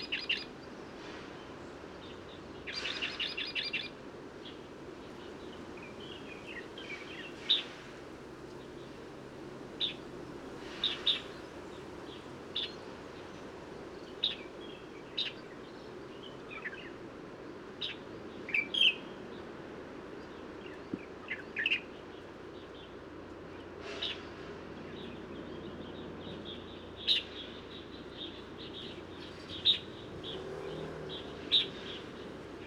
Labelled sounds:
Light-vented Bulbul (Pycnonotus sinensis)
- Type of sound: song